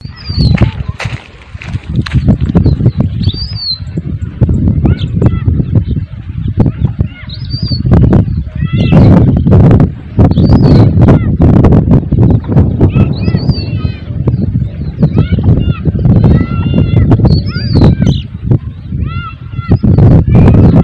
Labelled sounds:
Southern Grosbeak-Canary (Crithagra buchanani)
- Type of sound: song
- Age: adult
- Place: Mandegee farm, oloitoktok, Kenya
- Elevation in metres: 1500
- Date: 2020-11-08 10:05
- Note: bird vocalising naturally on top of a bush after play back